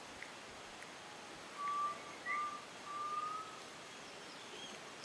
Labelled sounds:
Undulated Tinamou (Crypturellus undulatus)
- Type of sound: song
- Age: adult
- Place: Itauçu, Fazenda Serrinha-Goiás, Brazil
- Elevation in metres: 850
- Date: 2022-07-07 9:21